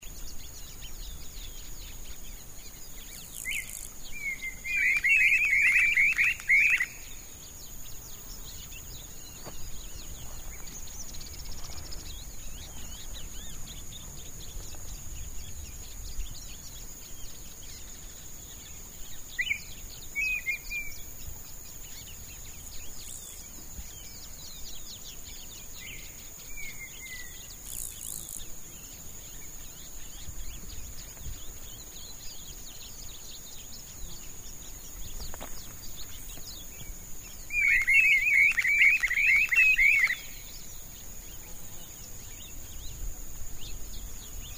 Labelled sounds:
Streamer-tailed Tyrant (Gubernetes yetapa)
- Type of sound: duet, song
- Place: Estancia Virocay, Virasoro, Corrientes, Argentina
- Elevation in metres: 200
- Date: 2010-12-15 10:00